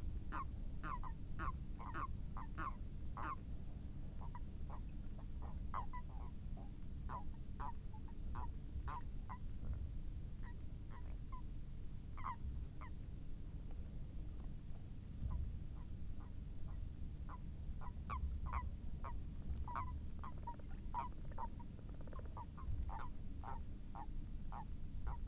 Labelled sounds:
Common Toad (Bufo bufo)
- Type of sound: advertisement call